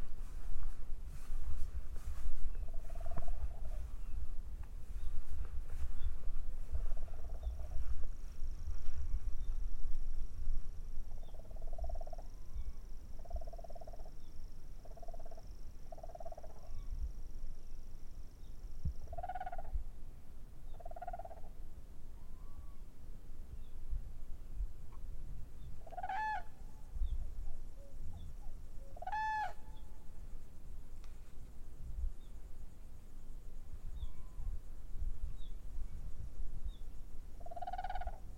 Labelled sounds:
Common Crane (Grus grus)
- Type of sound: call